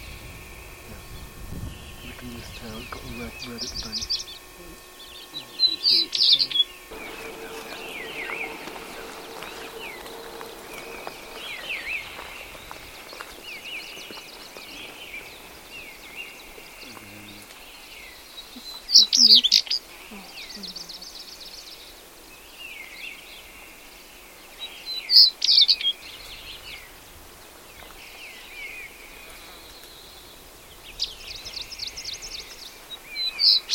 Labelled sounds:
White-bellied Redstart (Luscinia phaenicuroides)
- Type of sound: song